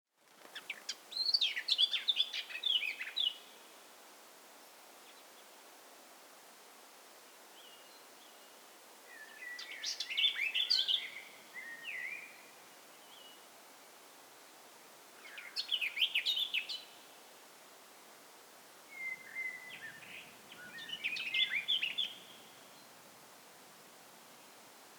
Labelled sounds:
Hume's Whitethroat (Curruca althaea)
- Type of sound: song
- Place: Khakestar, Razavi Khorasan Province, Iran
- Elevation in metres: 1600
- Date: 2022-05-02 14:40